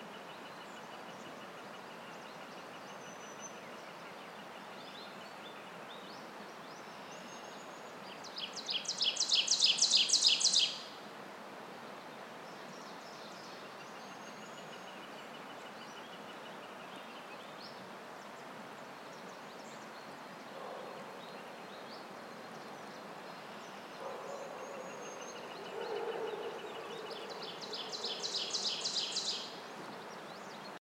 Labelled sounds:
Ovenbird (Seiurus aurocapilla)
- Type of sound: song